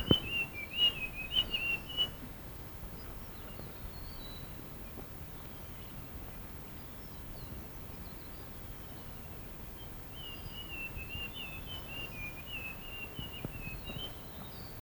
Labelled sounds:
Blue-fronted Blue Flycatcher (Cyornis hoevelli)
- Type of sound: song